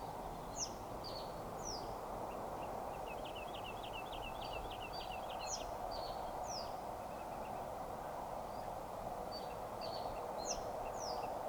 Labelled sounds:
Common Reed Bunting (Emberiza schoeniclus)
- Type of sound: song